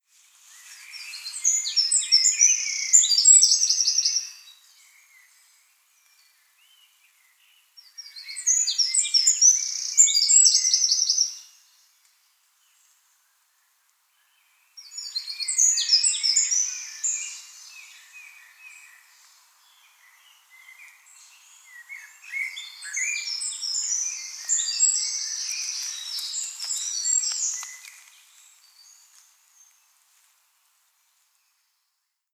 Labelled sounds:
Eurasian Wren (Troglodytes troglodytes)
- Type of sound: song
- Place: Stockholm, Stockholm, Stockholms län, Sweden
- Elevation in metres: 20
- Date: 2016-06-26 19:00
- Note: habitat:rather wet deciduous forest modified:=high-pass filter